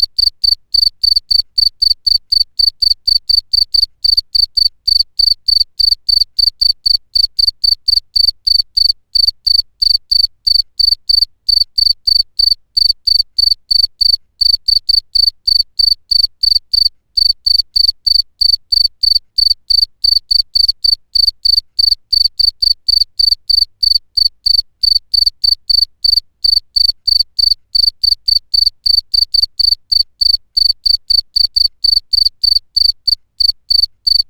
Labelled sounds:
Two-spotted Cricket (Gryllus bimaculatus)
- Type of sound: calling song